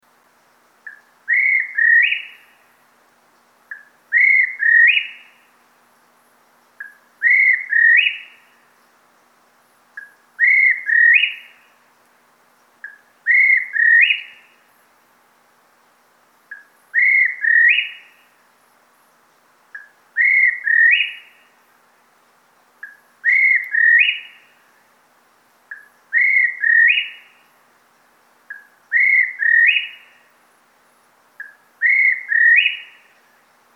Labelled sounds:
Dusky Nightjar (Antrostomus saturatus)
- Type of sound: song
- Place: Savegre Valley, Cerro de la Muerte, San José, Costa Rica
- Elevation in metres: 2400
- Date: 2019-02-15